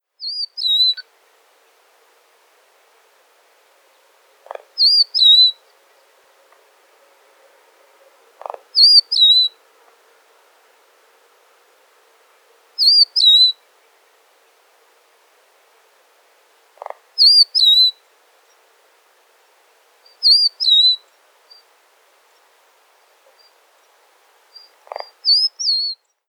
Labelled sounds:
Rufous-naped Lark (Mirafra africana)
- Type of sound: song
- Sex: male
- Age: adult
- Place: City of Matlosana (near Klerksdorp), Southern DC, North West, South Africa
- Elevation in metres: 1400
- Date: 2019-10-27 08:00
- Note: Bird calling from wire fence with much wing clapping